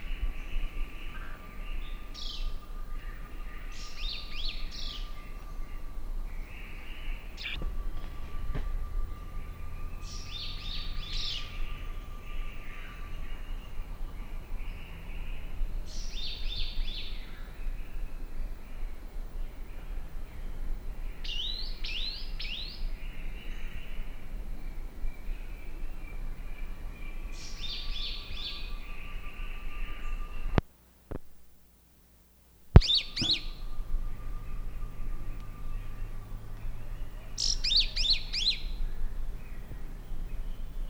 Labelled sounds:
Yellow-green Grosbeak (Caryothraustes canadensis)
- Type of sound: song